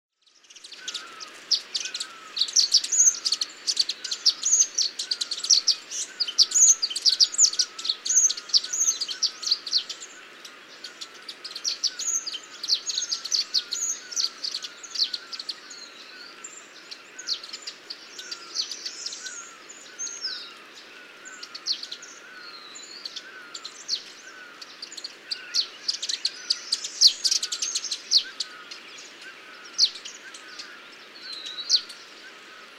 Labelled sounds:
Russet Sparrow (Passer cinnamomeus)
- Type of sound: call
- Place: Kunkuli, Kedarnath NP, Uttarakhand, India
- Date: 2019-04-17 09:30